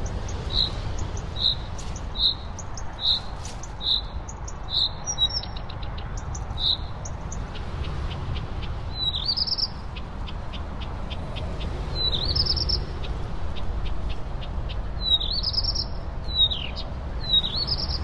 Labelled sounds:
Blyth's Reed Warbler (Acrocephalus dumetorum)
- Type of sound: song